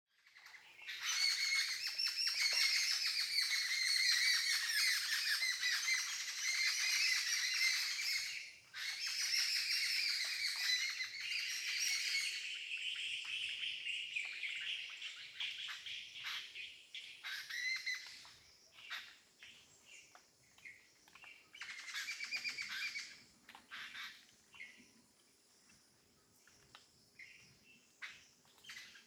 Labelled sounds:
Jungle Babbler (Argya striata)
- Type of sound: alarm call, call
- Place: Gazipur Sadar Upazila, Gazipur, Dhaka Division, Bangladesh
- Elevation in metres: 1
- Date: 2015-07-23 07:00